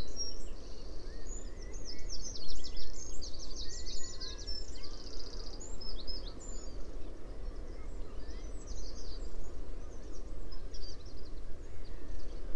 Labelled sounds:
Common Buzzard (Buteo buteo)
- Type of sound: call